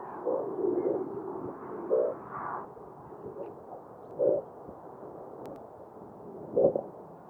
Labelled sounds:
Reeves's Pheasant (Syrmaticus reevesii)
- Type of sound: call
- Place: Auffargis, Yvelines, Île-de-France, France
- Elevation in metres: 170
- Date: 2017-03-19 09:00